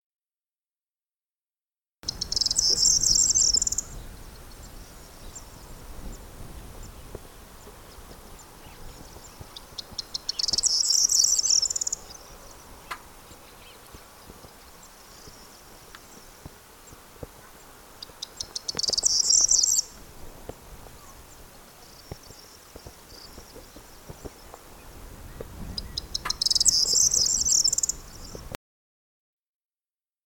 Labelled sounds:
Corn Bunting (Emberiza calandra)
- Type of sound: song
- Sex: male
- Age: adult
- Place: eBird hotspot Anarita (Αναρίτα) Park, Cyprus
- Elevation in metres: 160
- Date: 2021-03-07 07:00
- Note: Recorded with my ZOOM H5 Handy Recorder High Pass Filter applied with Audacity Bird sitting on a wire next to the road